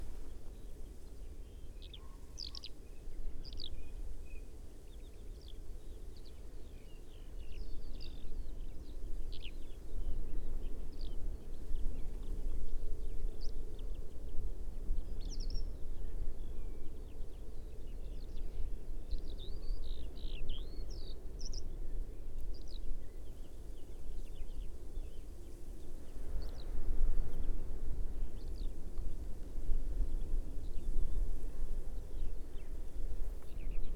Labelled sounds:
Eurasian Skylark (Alauda arvensis)
- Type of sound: call, flight call
- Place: Ryedale District (near Helperthorpe), North Yorkshire, England, United Kingdom
- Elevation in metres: 90
- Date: 2017-04-13 08:01
- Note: Skylark calls ... not filtered ... parabolic ... background noise